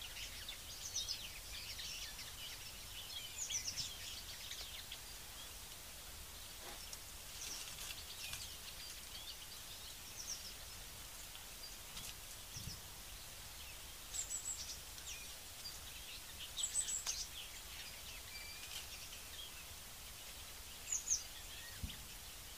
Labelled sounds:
Common Linnet (Linaria cannabina)